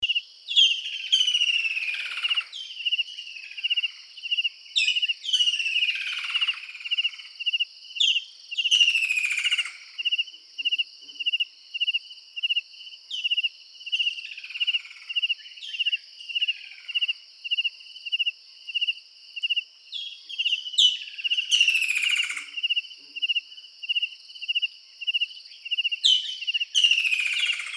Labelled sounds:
Woodland Kingfisher (Halcyon senegalensis)
- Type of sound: call
- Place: Mmabolela Reserve, Limpopo, South Africa
- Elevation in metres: 750
- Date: 2014-11-28 04:15
- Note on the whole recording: Singing in the pre-dawn. Recorded in gallery forest in a dry river bed on the Limpopo river